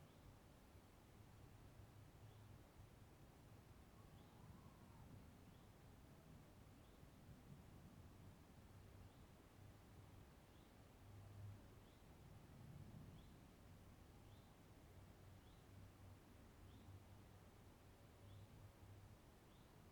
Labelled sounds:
Common Chiffchaff (Phylloscopus collybita)
- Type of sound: call
- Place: Bobingen / Schwettinger -in Bayern, Germany
- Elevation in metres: 516
- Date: 2022-07-17